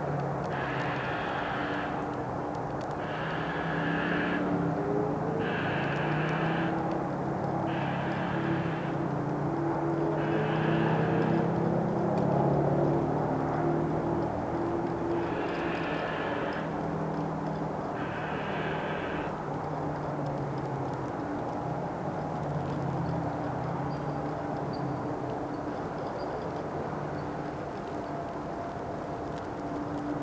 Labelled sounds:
Grey Heron (Ardea cinerea)